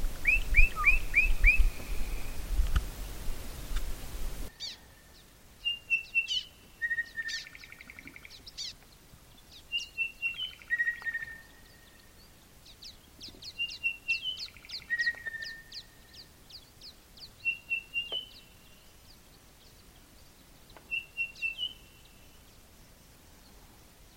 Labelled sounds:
Bokmakierie (Telophorus zeylonus)
- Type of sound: song